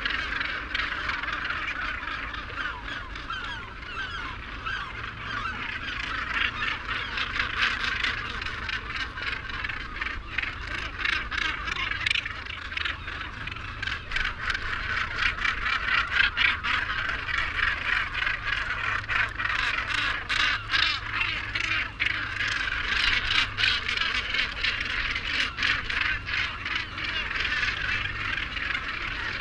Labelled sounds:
Northern Gannet (Morus bassanus)